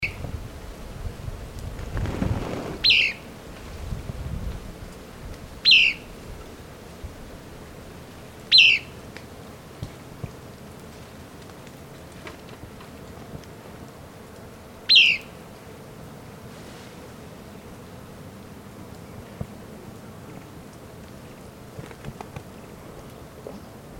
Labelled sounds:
Belted Flycatcher (Xenotriccus callizonus)
- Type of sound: call
- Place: Canyon del Sumidero, Chiapas, Mexico
- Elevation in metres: 850
- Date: 2015-01-21 08:00